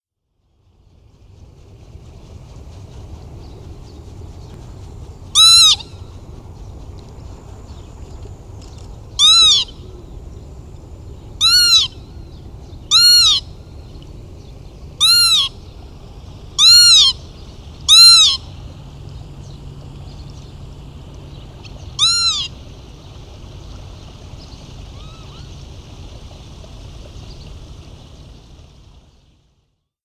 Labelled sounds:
Northern Lapwing (Vanellus vanellus)
- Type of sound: alarm call
- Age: adult
- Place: Lignana str. Da Crova Tenuta Roncarolo, Provincia di Vercelli, Piemonte, Italy
- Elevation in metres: 140
- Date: 2021-07-04 10:29